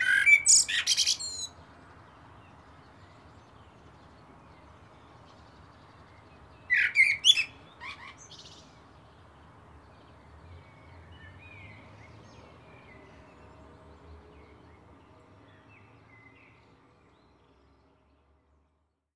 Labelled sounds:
Common Blackbird (Turdus merula)
- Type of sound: song